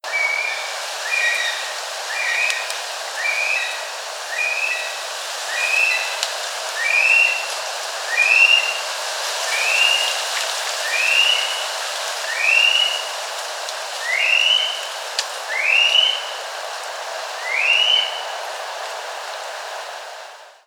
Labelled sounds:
North Island Brown Kiwi (Apteryx mantelli)
- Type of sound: call
- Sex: male
- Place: Pukeatua, Waipa District, Waikato, New Zealand
- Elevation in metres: 460
- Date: 2016-12-14 23:00
- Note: Recorded in high wind; high-pass filter used to screen out worst of the wind roar in the trees